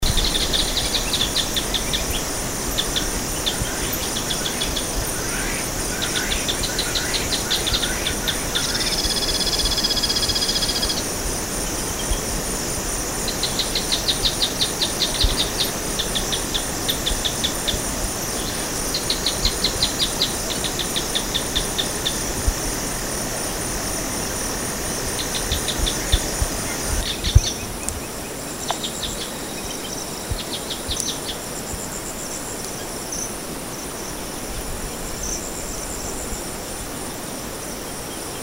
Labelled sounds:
Grey-headed Kingfisher (Halcyon leucocephala)
- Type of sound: call, song
- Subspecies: leucocephala
- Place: Mole National Park, Ghana
- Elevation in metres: 200
- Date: 2010-03-08
- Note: Several birds around the water hole calling and chasing each other